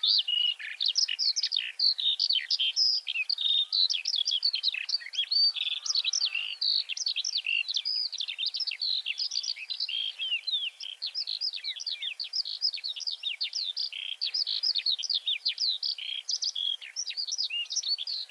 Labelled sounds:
Eurasian Skylark (Alauda arvensis)